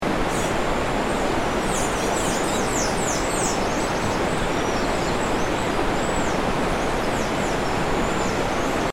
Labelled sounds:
Blue-grey Tanager (Thraupis episcopus)
- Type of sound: call, song
- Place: Santa Fé de Antioquia, Antioquia, Colombia
- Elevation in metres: 700
- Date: 2017-06-23 05:30
- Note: Male seen and heard in a small stand of scrubs adyacent to seasonal evergreen forest. Recording distance was 10 meters